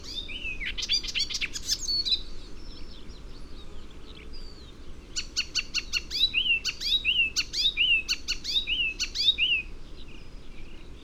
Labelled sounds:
Icterine Warbler (Hippolais icterina)
- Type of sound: song
- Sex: male
- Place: Gmina Tykocin (near Kiermusy), białostocki, Podlaskie Voivodeship, Poland
- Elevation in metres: 100
- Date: 2014-05-17 06:14
- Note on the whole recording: Icterine warbler song ... not filtered ... parabolic ... windy